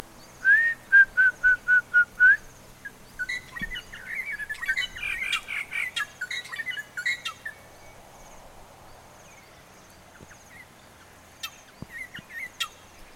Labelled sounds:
Greater Racket-tailed Drongo (Dicrurus paradiseus)
- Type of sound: my whistle to start the bird
- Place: eBirdhot spot Laem Chabang International Country Club, Chonburi, Thailand
- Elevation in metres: 70
- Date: 2020-05-27 12:30
- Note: Recorded with my ZOOM H5 Handy Recorder. High Pass Filter applied with Audacity At Laem Chabang International Country Club and I spot 8 Greater Racket-tailed Drongo. One is very responsive, sitting on a wire quiet but answer my whistling. Not sure but is the bird mimic my whistle? The bird fly across the road and I remember to make a recording and I whistle to start the bird